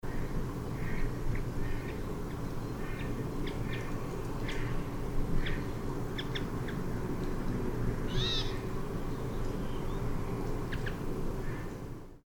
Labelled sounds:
Brambling (Fringilla montifringilla)
- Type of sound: nocturnal flight call
- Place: Pihlajamäki, Helsinki, Uusimaa, Finland
- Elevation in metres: 40
- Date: 2021-05-05 01:57